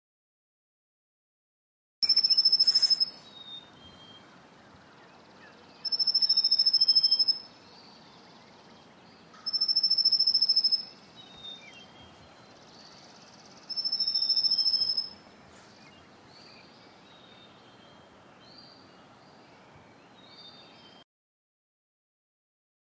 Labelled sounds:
Dark-eyed Junco (Junco hyemalis)
- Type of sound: song
- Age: adult
- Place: Busti (near Jamestown), Chautauqua County, New York, United States
- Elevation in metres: 460
- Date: 2023-05-28 05:30
- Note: 49° F Clear, Wind 1 on the Beaufort Scale Forest at edge of Residential Area Light Noise Reduction Used. High Pass Filter Used at 250 hZ, Normalized to -3dB. Background Species: Black-capped Chickadee, Northern Cardinal